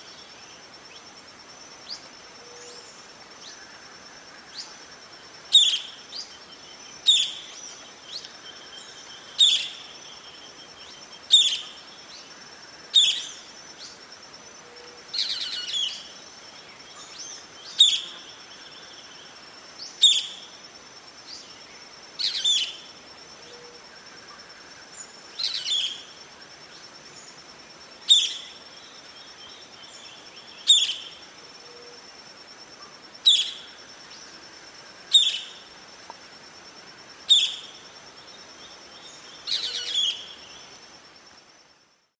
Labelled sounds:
Boat-billed Flycatcher (Megarynchus pitangua)